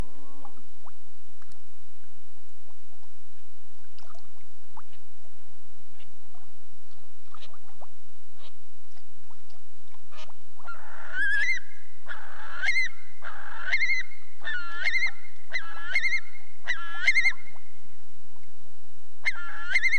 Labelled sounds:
Eurasian Curlew (Numenius arquata)
- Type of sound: nocturnal flight call
- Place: Ballyvoge, Cork, County Cork, Ireland
- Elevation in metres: 50
- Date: 2021-11-04 02:00